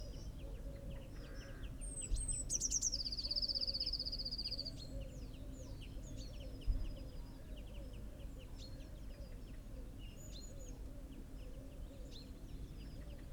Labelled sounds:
Eurasian Blue Tit (Cyanistes caeruleus)
- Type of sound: call
- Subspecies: obscurus
- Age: adult
- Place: Ryedale District, (near Helperthorpe), North Yorkshire, England, United Kingdom
- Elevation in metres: 80
- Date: 2021-01-24 07:53
- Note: Blue tit call ... dpa 460s clipped to twigs to Zoom H5 ... taken from extended recording ... background noise